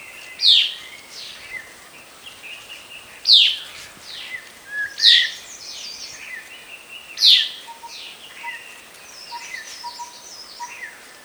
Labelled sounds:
White-browed Laughingthrush (Pterorhinus sannio)
- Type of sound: call
- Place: Doi Lang West Slope, Doi Pha Hom Pok National Park, Fang, Chiang Mai, Thailand
- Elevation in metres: 1700
- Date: 2014-02-26 08:30
- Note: A few birds in open evergreen forest slope with isolated trees